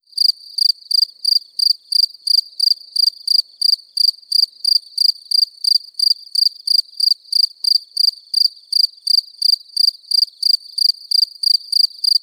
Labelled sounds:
Field Cricket (Gryllus campestris)
- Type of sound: calling song
- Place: Cordes-sur-Ciel, Tarn, Occitanie, France
- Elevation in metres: 180
- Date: 2024-04-13 20:20